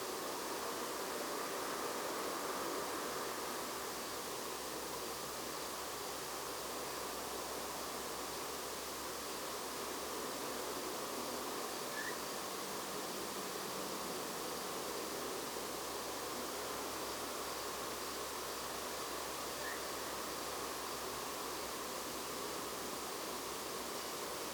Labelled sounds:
Western Swamphen (Porphyrio porphyrio)
- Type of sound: nocturnal flight call